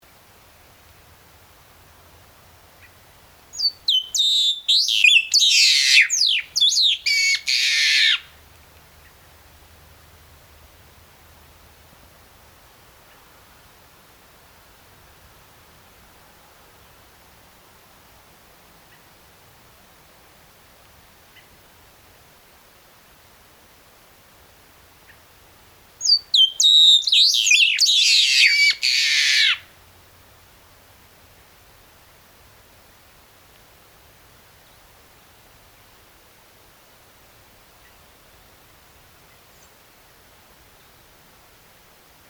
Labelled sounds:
Long-tailed Meadowlark (Leistes loyca)
- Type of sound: song
- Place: Estancia la Ascensión, Lago Buenos Aires, Santa Cruz, Argentina
- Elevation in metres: 220
- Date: 2018-03-20 08:00
- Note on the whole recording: About 10ft away in a bush with another individual a few feet away in the same bush. Was countersinging with numerous other nearby individuals. Same individual as XC410531